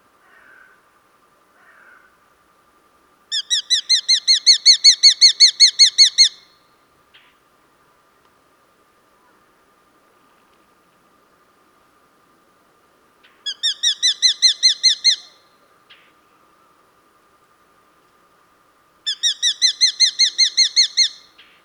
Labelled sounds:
Eurasian Hobby (Falco subbuteo)
- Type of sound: alarm call